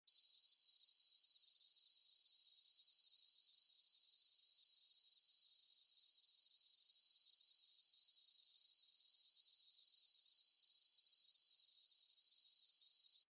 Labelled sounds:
Spotted Barbtail (Premnoplex brunnescens)
- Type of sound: song
- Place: Sabanas, Rio San Francisco drainage, Cajamarca, Peru
- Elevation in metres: 1485